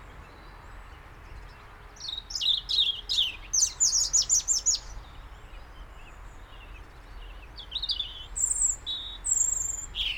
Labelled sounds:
European Robin (Erithacus rubecula)
- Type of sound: song